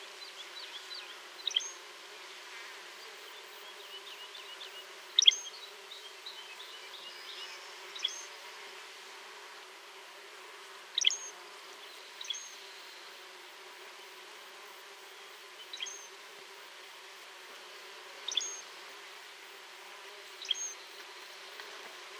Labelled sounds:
Iberian Grey Shrike (Lanius meridionalis)
- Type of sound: call, song
- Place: Puimoisson, Alpes-de-Haute-Provence, Provence-Alpes-Côte d'Azur, France
- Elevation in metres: 650
- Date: 2018-06-17 06:30